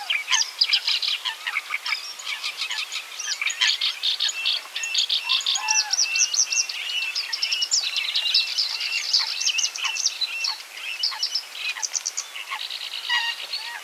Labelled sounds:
Black-browed Reed Warbler (Acrocephalus bistrigiceps)
- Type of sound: song